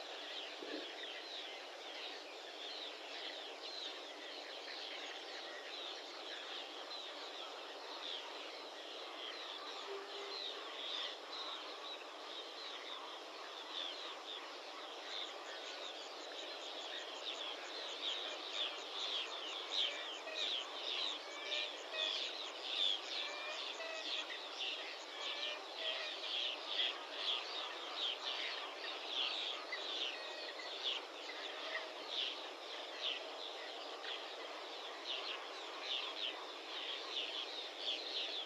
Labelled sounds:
Whiskered Tern (Chlidonias hybrida)